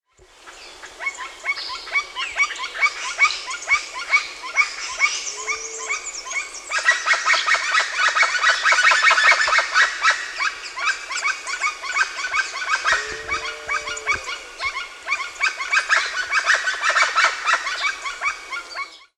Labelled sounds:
Rufous-headed Chachalaca (Ortalis erythroptera)
- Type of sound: call
- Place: Macara - Sozoranga, Loja, Ecuador
- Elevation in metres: 600
- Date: 1993-12-22
- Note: ID certainty 100%. (Archiv. tape 23 side B track 24 seq. A)